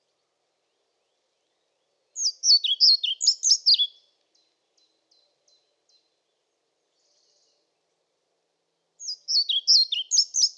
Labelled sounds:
European Pied Flycatcher (Ficedula hypoleuca)
- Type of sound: song